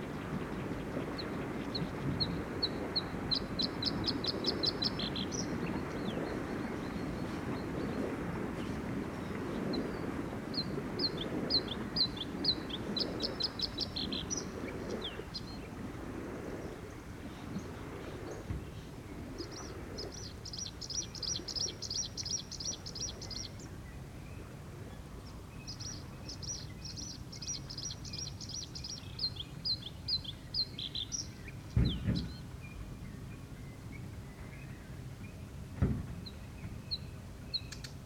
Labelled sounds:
Bluethroat (Luscinia svecica)
- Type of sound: song